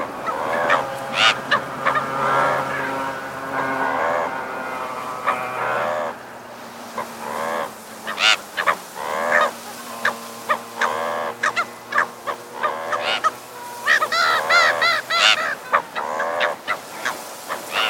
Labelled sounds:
Slender-billed Gull (Chroicocephalus genei)
- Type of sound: call